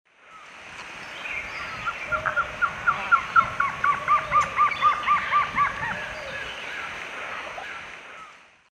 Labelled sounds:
Blue-crowned Trogon (Trogon curucui)
- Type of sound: song
- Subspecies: peruvianus
- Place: Sucumbíos: 'La Selva Jungle Lodge', n bank Río Napo, Ecuador
- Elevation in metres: 220